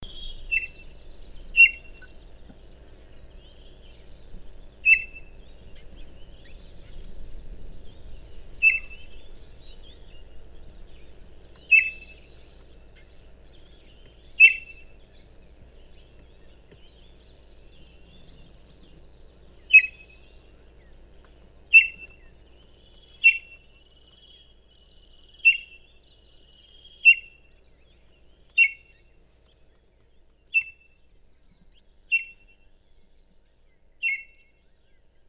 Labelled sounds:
Buff-crested Bustard (Lophotis gindiana)
- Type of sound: call, song
- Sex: male
- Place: Tsavo West. NV Ngulia. Taita-Taveta County, Kenya
- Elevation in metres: 900
- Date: 2022-11-21 11:00